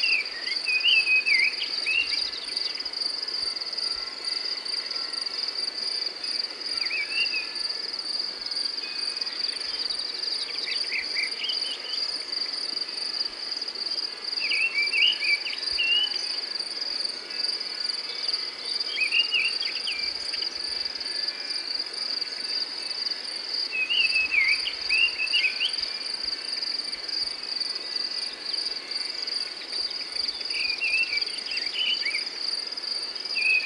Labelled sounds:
Mistle Thrush (Turdus viscivorus)
- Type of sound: song